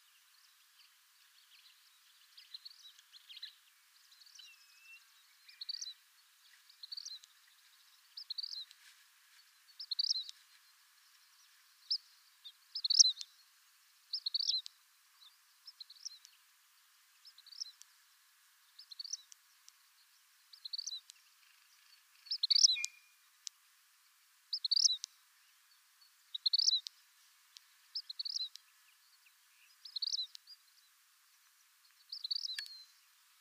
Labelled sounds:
Vermilion Flycatcher (Pyrocephalus obscurus)